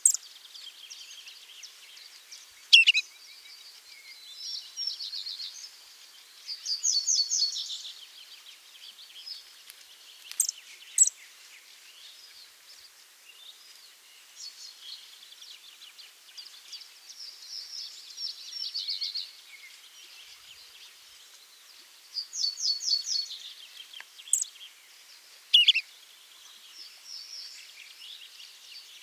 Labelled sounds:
European Pied Flycatcher (Ficedula hypoleuca)
- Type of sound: call